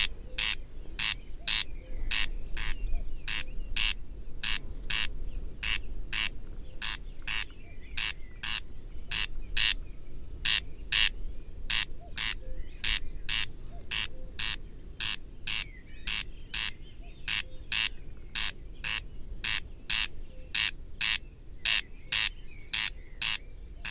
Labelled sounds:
Corn Crake (Crex crex)
- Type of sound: song
- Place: Argyll and Bute, Scotland, United Kingdom
- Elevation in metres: 10
- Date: 2018-05-25 04:06